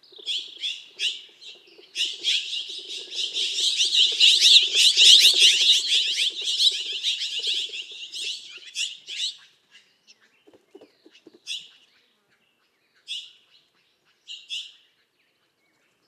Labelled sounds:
Mexican Jay (Aphelocoma wollweberi)
- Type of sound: call